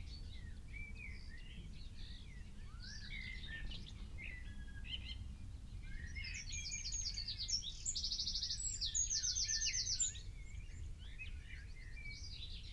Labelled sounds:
Common Blackbird (Turdus merula)